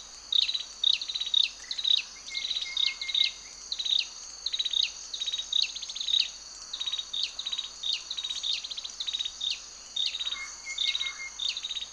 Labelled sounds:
Dark-necked Tailorbird (Orthotomus atrogularis)